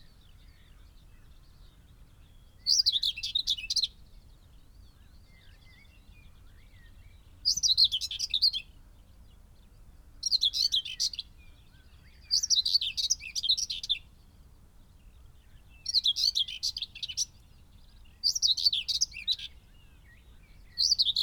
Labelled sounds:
Common Whitethroat (Curruca communis)
- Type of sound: song